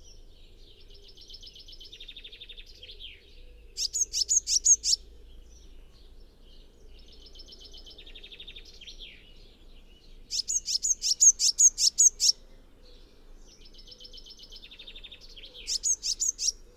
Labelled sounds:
Eurasian Blue Tit (Cyanistes caeruleus)
- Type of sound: call